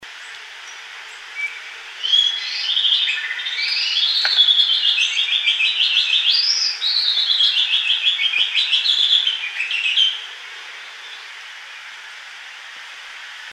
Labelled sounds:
Black-throated Honeyeater (Caligavis subfrenata)
- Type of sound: song
- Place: Pigites trail near Kumul Lodge, Enga province, Papua New Guinea
- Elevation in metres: 2800
- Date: 2007-07-04 08:44